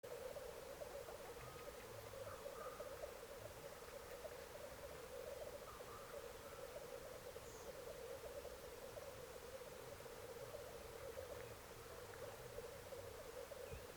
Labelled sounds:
Black Grouse (Lyrurus tetrix)
- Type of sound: call, song
- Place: Elkhovka, Sursky District, Ulyanovsk Oblast, Russian Federation
- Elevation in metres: 100
- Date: 2023-04-08 06:00